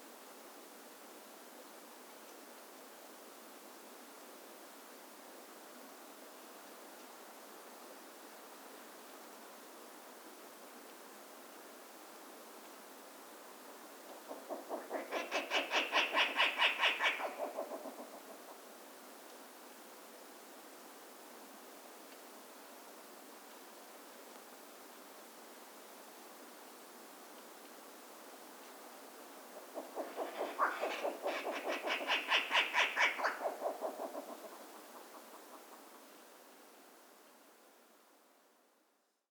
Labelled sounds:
Rufous-legged Owl (Strix rufipes)